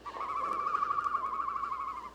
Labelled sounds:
Common Ostrich (Struthio camelus)
- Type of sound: call
- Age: juvenile
- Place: Valley Mills, Bosque County, Texas, United States
- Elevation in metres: 200
- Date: 2019-10-09